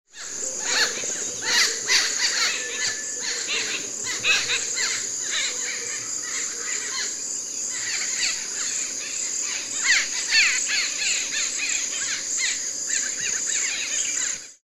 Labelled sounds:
Hartlaub's Babbler (Turdoides hartlaubii)
- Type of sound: call
- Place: Shakawe River Lodge area, Botswana
- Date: 2016-11-20 18:00